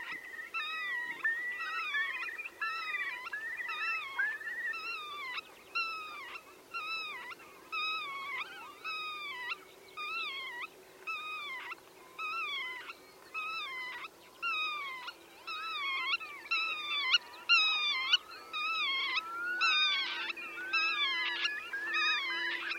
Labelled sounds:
Black-tailed Godwit (Limosa limosa)
- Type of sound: song